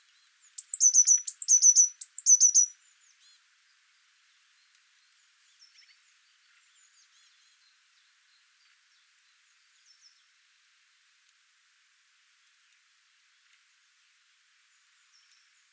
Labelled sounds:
Eurasian Blue Tit (Cyanistes caeruleus)
- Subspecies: caeruleus
- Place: Region Hannover (near Landringhausen), Niedersachsen, Germany
- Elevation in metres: 50
- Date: 2021-04-25 13:33
- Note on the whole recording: 00:00.4, 00:16.4, 00:22.4, 00:27.0, 00:31.3, 00:37.4, 00:41.5, 00:53.0, 01:00.0